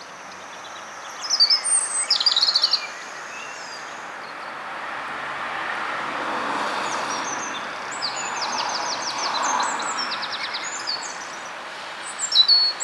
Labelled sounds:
European Robin (Erithacus rubecula)
- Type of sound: song